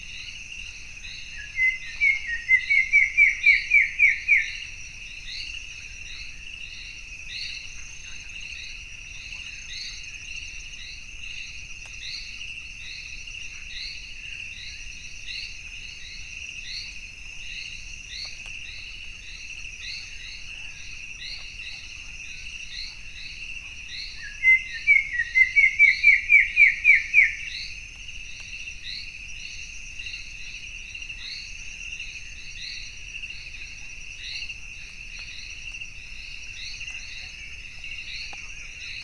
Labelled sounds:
White-browed Antpitta (Hylopezus ochroleucus)
- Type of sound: song
- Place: Chapada de Araripe, Ceará, Brazil
- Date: 2004-01-28 17:00
- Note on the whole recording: ID certainty 100%. (Archiv. tape 303 side B track 20 seq. B)